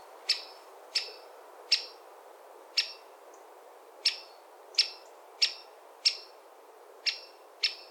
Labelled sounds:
Great Spotted Woodpecker (Dendrocopos major)
- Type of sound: call
- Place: Westbroek, De Bilt, Utrecht, Netherlands
- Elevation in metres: 0
- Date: 2021-11-10 15:37